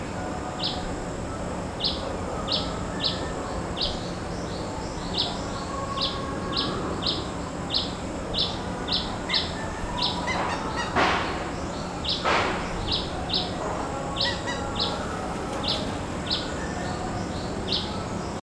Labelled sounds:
Whistler's Warbler (Phylloscopus whistleri)
- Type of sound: call, courtship calls
- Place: Dehradun, Dehradun, Uttarakhand, India
- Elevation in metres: 600
- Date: 2019-04-13 18:00